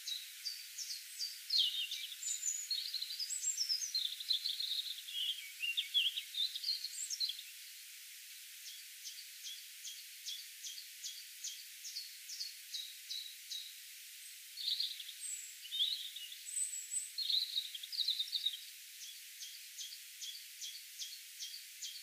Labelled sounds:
European Robin (Erithacus rubecula)
- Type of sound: song